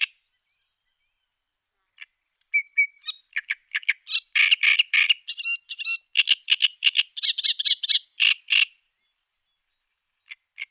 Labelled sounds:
Great Reed Warbler (Acrocephalus arundinaceus)
- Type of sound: song